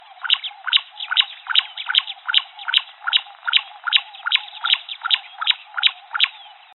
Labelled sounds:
Croaking Cisticola (Cisticola natalensis)
- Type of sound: song
- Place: Bugungu Airstrip, Murchinson Falls National Park, Uganda
- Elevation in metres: 800
- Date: 2011-07-08 08:06
- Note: Single individual in song flight then landed on the top of a small tree in open woodland